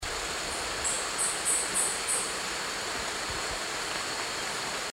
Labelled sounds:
Yellow-throated Bush Tanager (Chlorospingus flavigularis)
- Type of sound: call
- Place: Reserva La Forzosa (Vereda Roble arriba), Anori, Antioquia, Colombia
- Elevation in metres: 1800
- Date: 2000-06-04 19:00